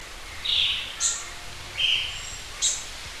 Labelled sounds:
Scalloped Woodcreeper (Lepidocolaptes falcinellus)
- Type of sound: song
- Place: Sao Francisco de Paula, Rio Grande do Sul, Brazil
- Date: 2005-08-05 08:15
- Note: ID certainty 90%. (Archiv. tape 380 side B track 21 seq. B)